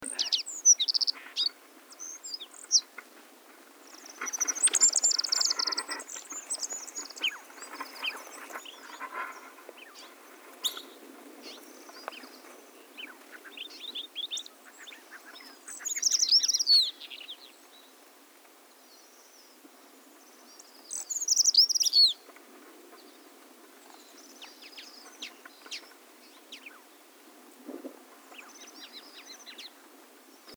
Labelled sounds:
Kozlov's Accentor (Prunella koslowi)
- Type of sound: song
- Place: Gobi Gurvansaikhan National Park, Khankhongor, Umnugovi, Mongolia
- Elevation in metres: 2300
- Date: 2013-05-11 08:00
- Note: At least four birds chasing each other round and interacting on a steep barren slope